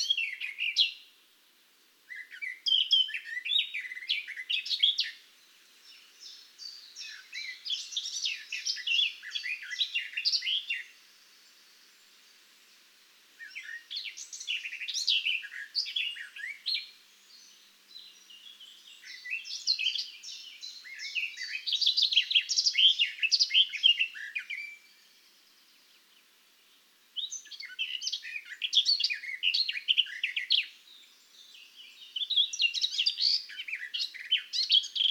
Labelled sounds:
Garden Warbler (Sylvia borin)
- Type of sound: song